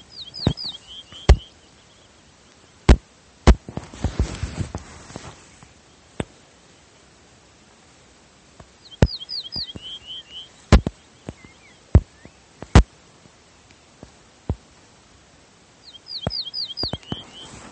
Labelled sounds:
Ortolan Bunting (Emberiza hortulana)
- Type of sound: song